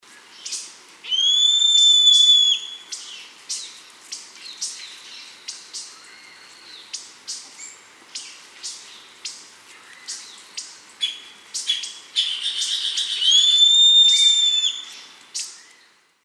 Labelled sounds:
Mantled Hawk (Pseudastur polionotus)
- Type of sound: call
- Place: Intervales State Park. Carmo road, Brazil
- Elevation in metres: 600
- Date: 2002-08-13 15:31
- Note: Primary montane forest. Calls of a bird seen gliding away through the treetops